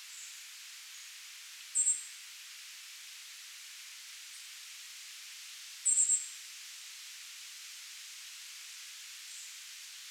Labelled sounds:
Dark-sided Flycatcher (Muscicapa sibirica)
- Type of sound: call